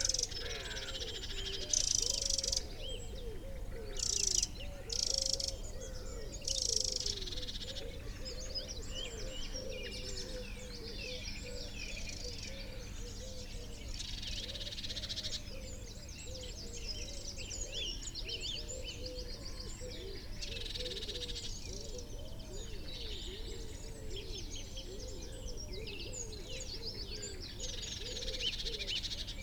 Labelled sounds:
Eurasian Wren (Troglodytes troglodytes)
- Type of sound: call